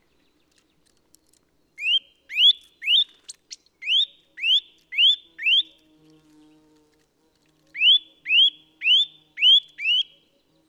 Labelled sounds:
Eurasian Nuthatch (Sitta europaea)
- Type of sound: call